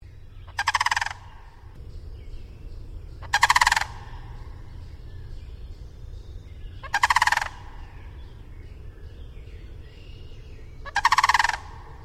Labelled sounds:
Sandhill Crane (Antigone canadensis)
- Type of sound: call
- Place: Flat Iron Lake Preserve, Oakfield, Kent County, Michigan, United States
- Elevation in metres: 250
- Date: 2012-06-29 08:19
- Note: Nervous adult with young nearby